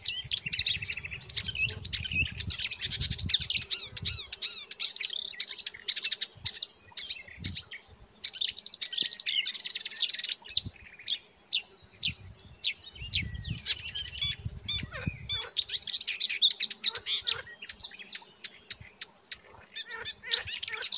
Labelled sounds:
Marsh Warbler (Acrocephalus palustris)
- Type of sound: imitation, song
- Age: adult
- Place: Sredanci, Općina Donji Andrijevci, Brodsko-posavska županija, Croatia
- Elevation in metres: 80
- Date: 2021-06-07 12:00